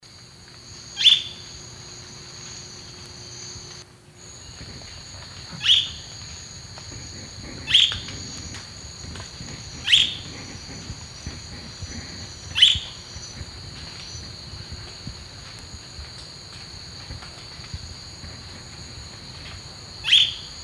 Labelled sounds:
Ash-throated Gnateater (Conopophaga peruviana)
- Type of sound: call
- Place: Orellana: 'Maxus' road km 37 (27 km SSE Pompeya), Ecuador
- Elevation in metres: 250
- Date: 1994-07-17 07:00